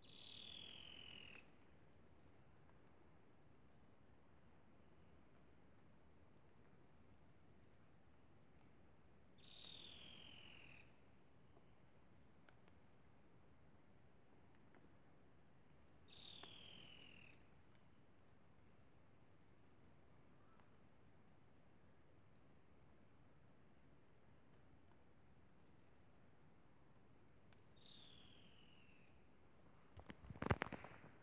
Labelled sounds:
Rufous-headed Pygmy Tyrant (Pseudotriccus ruficeps)
- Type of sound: call